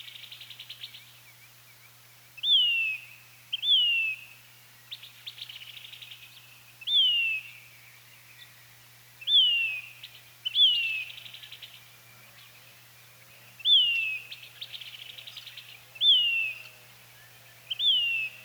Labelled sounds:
Say's Phoebe (Sayornis saya)
- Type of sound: song